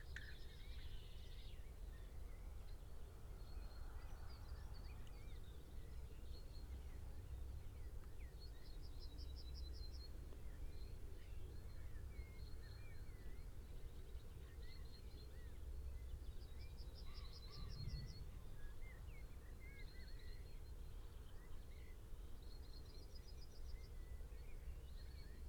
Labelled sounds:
Red-legged Partridge (Alectoris rufa)
- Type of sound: call